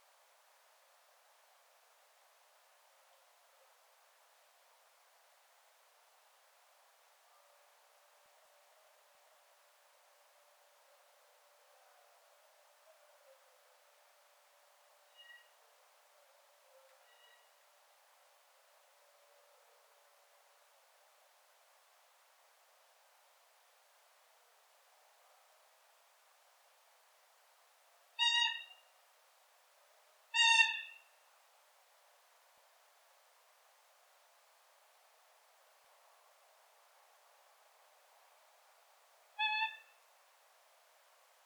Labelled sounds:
Eurasian Coot (Fulica atra)
- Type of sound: flight call